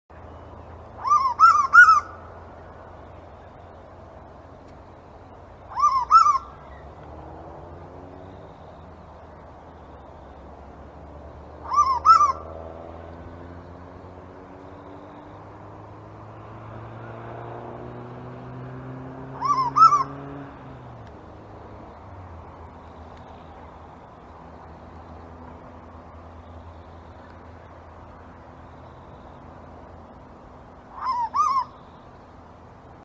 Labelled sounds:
Pacific Koel (Eudynamys orientalis)
- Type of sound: call
- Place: Monash, Australian Capital Territory, Australia
- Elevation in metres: 600
- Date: 2015-12-13 20:41